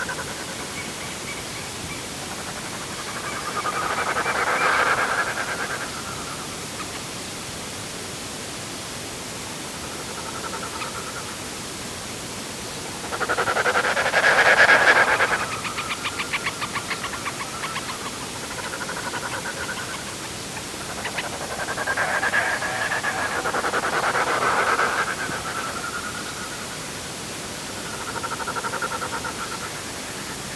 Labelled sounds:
Puna Snipe (Gallinago andina)